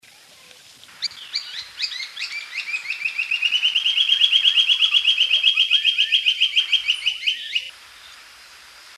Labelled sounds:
Olivaceous Woodcreeper (Sittasomus griseicapillus)
- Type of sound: song
- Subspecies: reiseri
- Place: Serra do Ouro, Estação Ecológica de Murici, Murici, Alagoas, Brazil
- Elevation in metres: 480
- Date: 2002-10-06 7:02